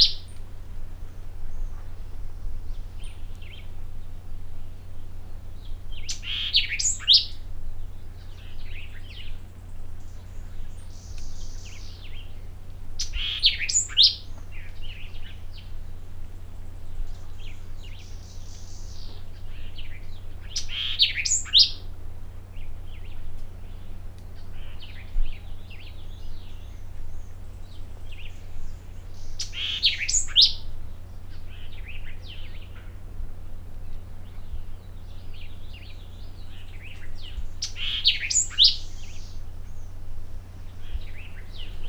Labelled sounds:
Thick-billed Vireo (Vireo crassirostris)
- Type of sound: song